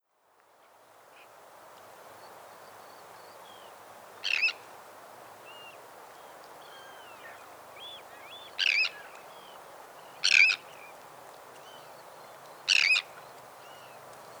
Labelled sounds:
Sandwich Tern (Thalasseus sandvicensis)
- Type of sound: flight call
- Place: Spithami / Spithamn, Lääne-Nigula Parish, Lääne maakond, Estonia
- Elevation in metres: 0
- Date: 2020-08-20 07:00